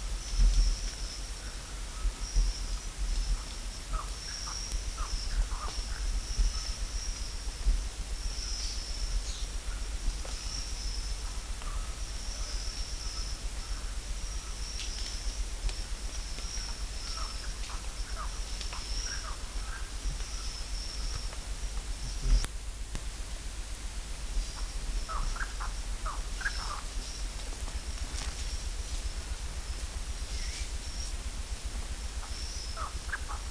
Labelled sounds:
Manu Antbird (Cercomacra manu)
- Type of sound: song